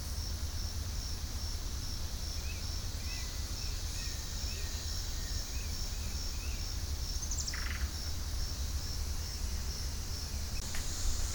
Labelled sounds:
Bay Wren (Cantorchilus nigricapillus)
- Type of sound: song